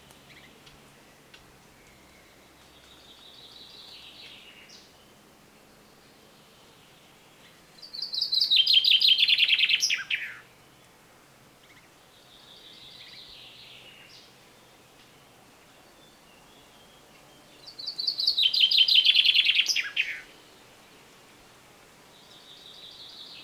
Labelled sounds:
Common Chaffinch (Fringilla coelebs)
- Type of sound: song